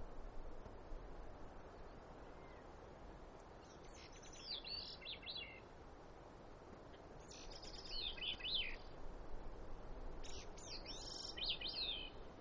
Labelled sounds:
Grey-cheeked Thrush (Catharus minimus)